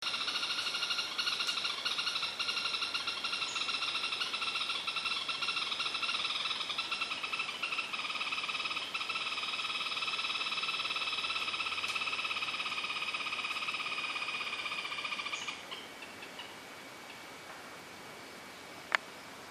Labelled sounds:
Plain-brown Woodcreeper (Dendrocincla fuliginosa)
- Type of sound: alarm call
- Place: Porto Estrela, Mato Grosso, Brazil
- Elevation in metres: 230
- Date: 2017-09-05 07:30